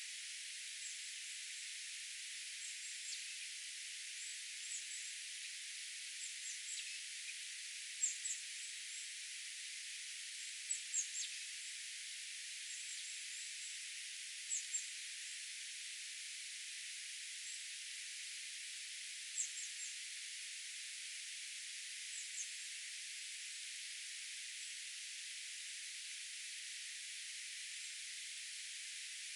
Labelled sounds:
Marsh Tit (Poecile palustris)
- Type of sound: call